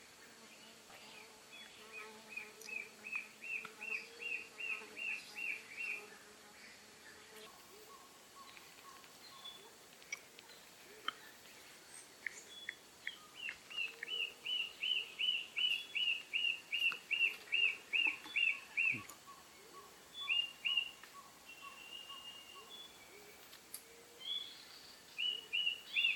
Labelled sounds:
Rufous-capped Nunlet (Nonnula ruficapilla)
- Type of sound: song
- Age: adult
- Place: Sinop, Mato Grosso, Estrada Clotilde, Brazil
- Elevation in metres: 380
- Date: 2022-09-17 7:01
- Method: in the hand